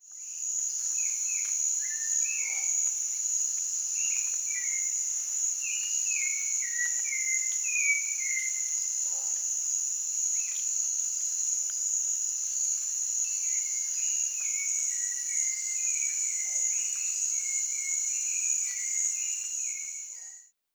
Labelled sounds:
Cocoa Thrush (Turdus fumigatus)
- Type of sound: song
- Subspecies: fumigatus
- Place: Fredberg, Suriname
- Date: 2023-02-27 06:00